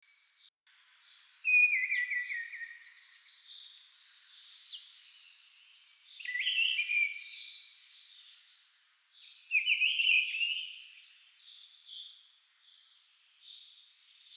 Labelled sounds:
Mistle Thrush (Turdus viscivorus)
- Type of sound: song
- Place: Hagenheimer Wald near Hofstetten, Landsberg /Lech, Oberbayern, Bayern, Germany
- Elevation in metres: 700
- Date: 2016-04-10 08:26
- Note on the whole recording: In 2008 I first heard a Mistle Thrush with „endless“ sequences of a very special düdüdü-motive, very loudly and powerful. In the following years soon this motive was introduced into other Mistle Thrushs songs in this wood, often not as clear as in the songs of the Mistle Thrush I heard first, and since 2012 the long düdüdü-sequences of the first years were over. In 2015 the düdüdü-motive completely seemed to be gone. But in 2016 it was back and to be heard in its old powerful loudlyness in the songs of at least two Mistle Thrushs in the north and south area of the wood. If one of them still is the same individuum as in first time, I can't decide, specially because even in the first years in the course of springtime the long sequences were shortened. I now put 24 recordings into xeno-canto to show the development of this extravagant motive over the time of nine seasons